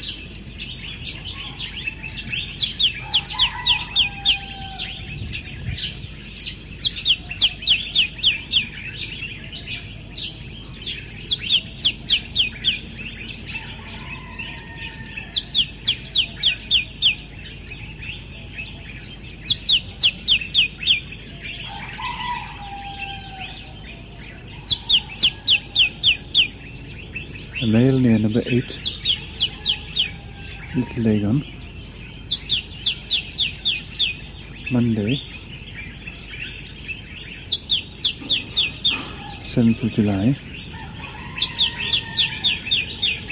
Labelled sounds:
Splendid Sunbird (Cinnyris coccinigastrus)
- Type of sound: song